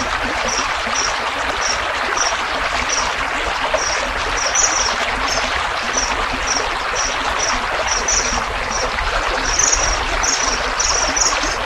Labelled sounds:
Common Kingfisher (Alcedo atthis)
- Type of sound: call